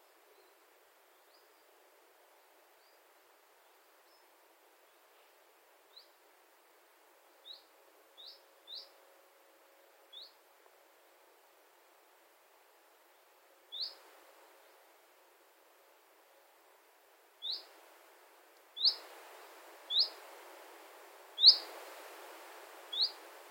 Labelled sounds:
Common Chiffchaff (Phylloscopus collybita)
- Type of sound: call